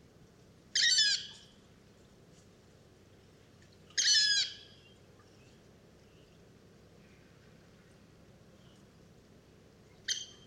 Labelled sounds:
Water Rail (Rallus aquaticus)